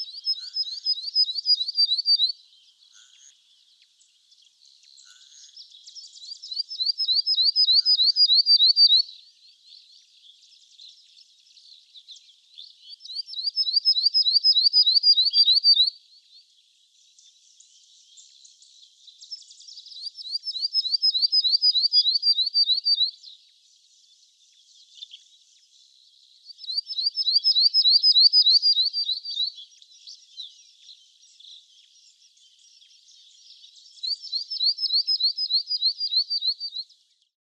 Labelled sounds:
Northern Grosbeak-Canary (Crithagra donaldsoni)
- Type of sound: song